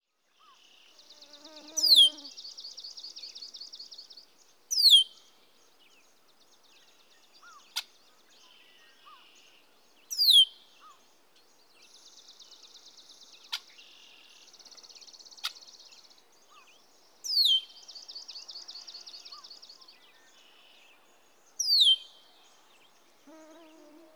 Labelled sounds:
Red-winged Blackbird (Agelaius phoeniceus)
- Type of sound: call, song
- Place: Little Harbour Marsh, Canada
- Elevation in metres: 0
- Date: 2023-07-15 05:19